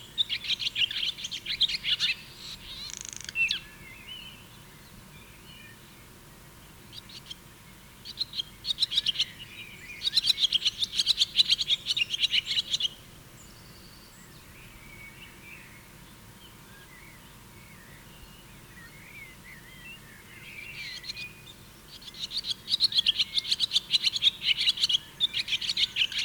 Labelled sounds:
Barn Swallow (Hirundo rustica)
- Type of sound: song